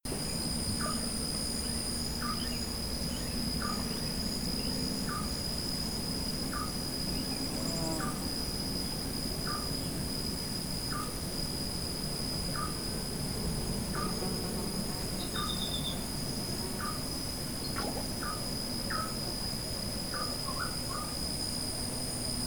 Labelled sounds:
Band-tailed Nighthawk (Nyctiprogne leucopyga)
- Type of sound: song
- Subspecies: leucopyga
- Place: Marais de Kaw - secteur patawa, French Guiana
- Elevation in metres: 0
- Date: 2021-08-15 19:00